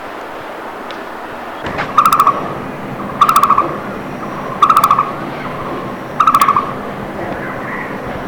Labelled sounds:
Blue-throated Barbet (Psilopogon asiaticus)
- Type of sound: song
- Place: Pokhara, Fishtail Lodge area, Nepal
- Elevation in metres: 850
- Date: 1999-03-14